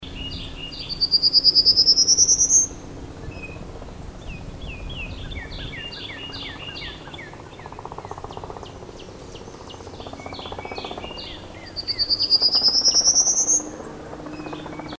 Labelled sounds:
Prairie Warbler (Setophaga discolor)
- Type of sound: song
- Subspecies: discolor
- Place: Seven Islands Wildlife Refuge, Knoxville, Tennessee, United States
- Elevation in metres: 150
- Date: 2011-05-01
- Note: Helicopter is back